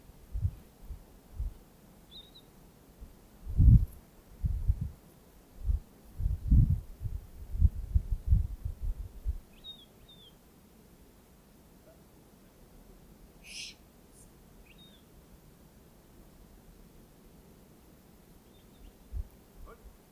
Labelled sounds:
Pine Grosbeak (Pinicola enucleator)
- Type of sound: flight call
- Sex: male
- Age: adult
- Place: Kabeltromlebakken, Grenen, Skagen, Fredrikshavn Kommune, Denmark
- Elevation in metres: 2
- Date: 2019-10-29 10:20
- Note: Noise reduction. Overflying individual